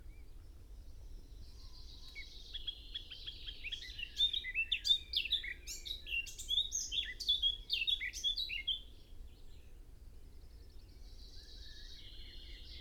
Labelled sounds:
Eurasian Blackcap (Sylvia atricapilla)
- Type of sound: song
- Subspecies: atricapilla
- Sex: male
- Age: adult
- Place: Ryedale District, (near Helperthorpe), North Yorkshire, England, United Kingdom
- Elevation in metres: 80
- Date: 2019-06-27 07:25